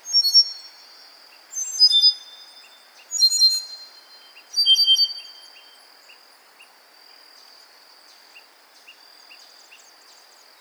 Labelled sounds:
Andean Solitaire (Myadestes ralloides)
- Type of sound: song